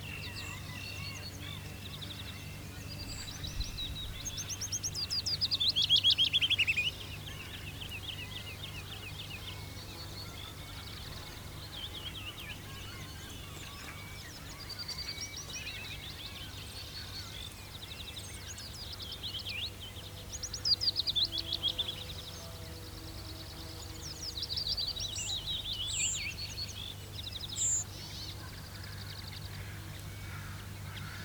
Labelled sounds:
Willow Warbler (Phylloscopus trochilus)
- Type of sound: song